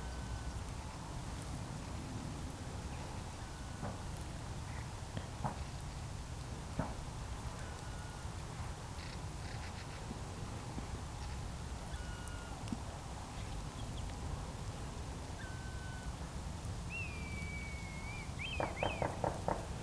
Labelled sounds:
Red Kite (Milvus milvus)